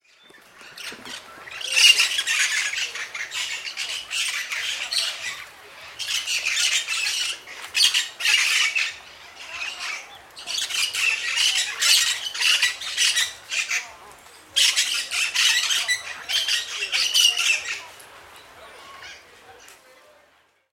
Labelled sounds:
Short-tailed Parrot (Graydidascalus brachyurus)
- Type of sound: call
- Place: Cayenne, Place des Amandiers, French Guiana
- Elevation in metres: 0
- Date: 2019-10-06 17:30